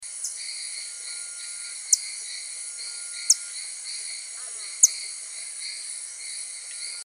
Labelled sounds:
Black-eared Fairy (Heliothryx auritus)
- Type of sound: call
- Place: Cristalino Jungle Lodge, MT, Brazil
- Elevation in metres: 250
- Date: 2009-10-05 17:30
- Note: a few calls from a bird hovering over a pool of water after bathing